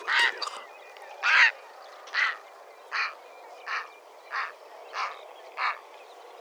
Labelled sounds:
Grey Heron (Ardea cinerea)
- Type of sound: call
- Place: Arrondissement des Sables-d'Olonne (near La Barre-de-Monts), Vendée, Pays de la Loire, Coëf Gobin, France
- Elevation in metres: 0
- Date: 2021-04-20 18:09